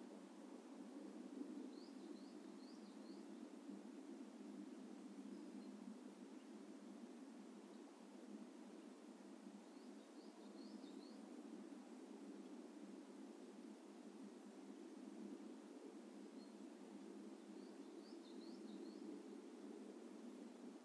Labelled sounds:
Coal Tit (Periparus ater)
- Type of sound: call